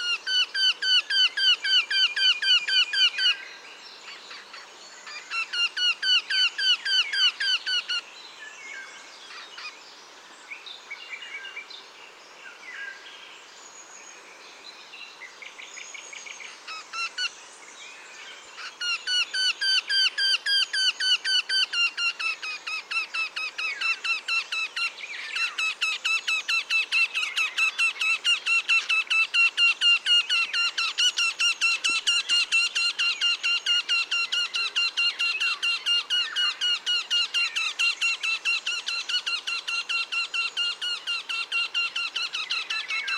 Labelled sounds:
Eurasian Wryneck (Jynx torquilla)
- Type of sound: song